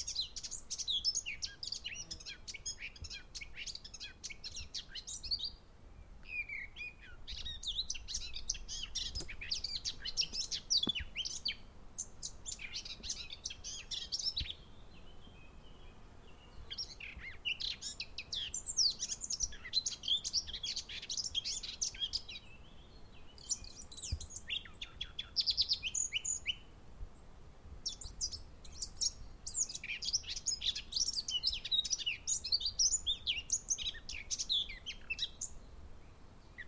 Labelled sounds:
Eurasian Blackcap (Sylvia atricapilla)
- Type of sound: song